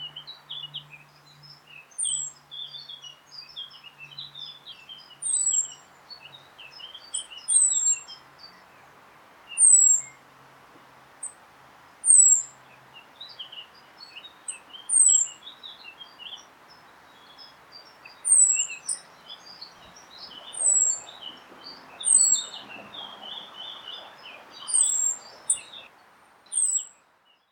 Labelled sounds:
European Robin (Erithacus rubecula)
- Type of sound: call
- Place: Limoges, Haute-Vienne, Nouvelle-Aquitaine, France
- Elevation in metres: 220
- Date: 2019-05-21 12:45